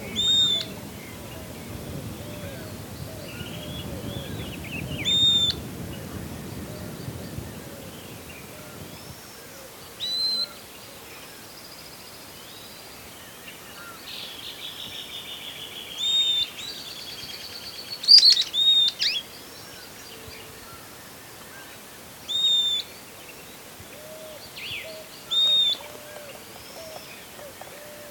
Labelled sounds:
Southern Beardless Tyrannulet (Camptostoma obsoletum)
- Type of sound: call
- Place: Filadelfia, Boquerón, Paraguay
- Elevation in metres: 150
- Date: 2014-09-20 06:30